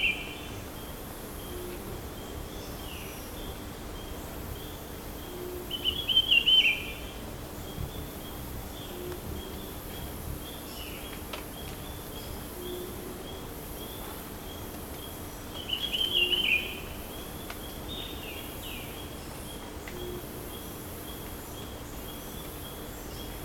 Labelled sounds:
Rufous-browed Peppershrike (Cyclarhis gujanensis)